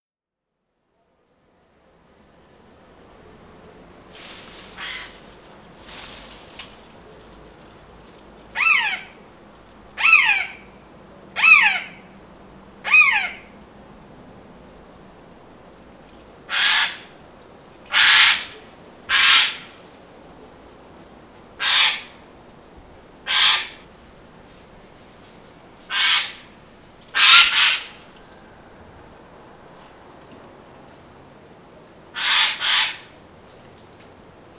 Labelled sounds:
Eurasian Jay (Garrulus glandarius)
- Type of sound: call, imitation, mimicry/imitation
- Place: Bocchigliero, Provincia di Cosenza, Calabria, Italy
- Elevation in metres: 900
- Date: 2021-08-14 05:51